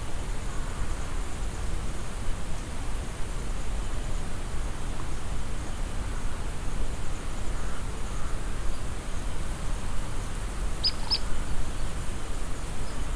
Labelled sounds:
Little Bee-eater (Merops pusillus)
- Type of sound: call